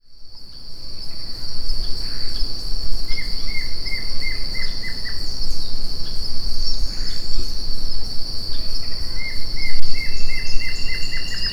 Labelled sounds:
Plain Antvireo (Dysithamnus mentalis)
- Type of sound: song
- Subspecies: mentalis
- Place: San Ignacio, Argentina
- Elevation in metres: 100
- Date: 2015-05-01 08:30